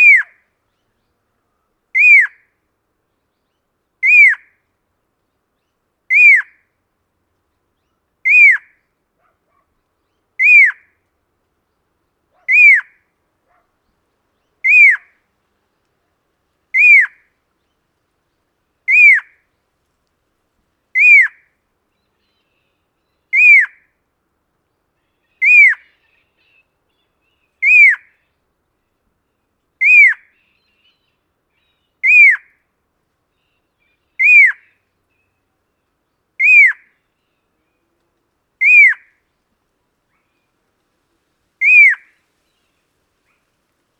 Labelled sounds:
Ocellated Tapaculo (Acropternis orthonyx)
- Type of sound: song